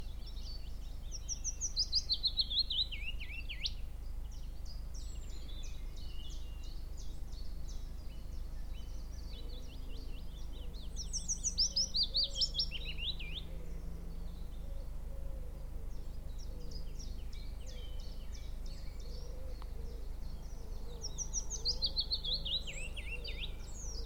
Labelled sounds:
Willow Warbler (Phylloscopus trochilus)
- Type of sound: song
- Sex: male
- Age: adult
- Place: Great Britain (near Harwood Dale), North Yorkshire, England, United Kingdom
- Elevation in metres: 220
- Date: 2021-04-17 08:30